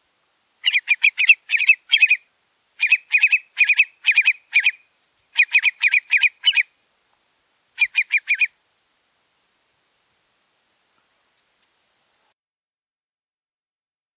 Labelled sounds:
Long-billed Curlew (Numenius americanus)
- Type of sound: call